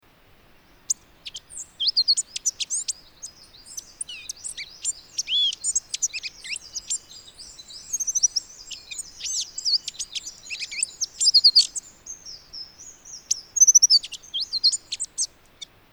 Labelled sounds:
Red-hooded Tanager (Piranga rubriceps)
- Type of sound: song
- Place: San Andres-Jimbura road, Cordillera Las Lagunillas, Zamora-Chinchipe, Ecuador
- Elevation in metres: 2200
- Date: 2012-04-10 06:30
- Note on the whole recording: natural vocalization; song from a male perched on the top of a tall emergent tree in short stature forest., with a female bird perched nearby